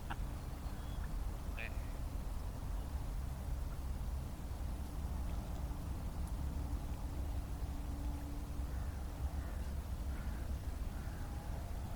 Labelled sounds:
Gadwall (Mareca strepera)
- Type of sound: call